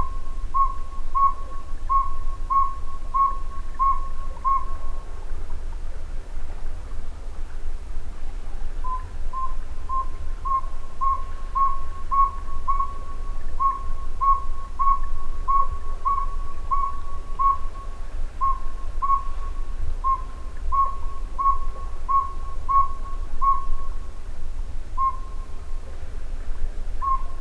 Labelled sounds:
Northern Saw-whet Owl (Aegolius acadicus)
- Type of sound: call